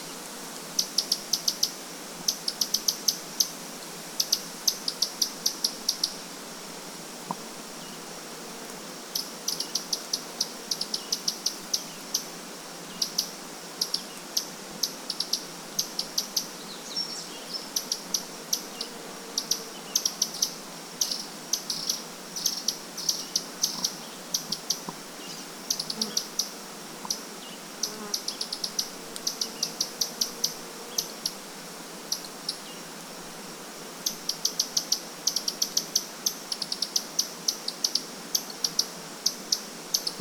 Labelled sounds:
Common Tody-Flycatcher (Todirostrum cinereum)
- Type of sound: call